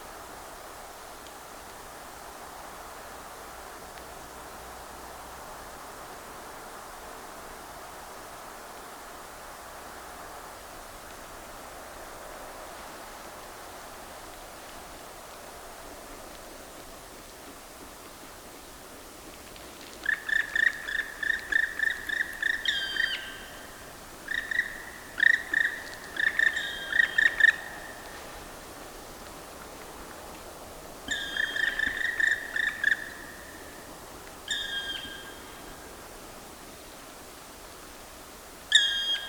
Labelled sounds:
Black Woodpecker (Dryocopus martius)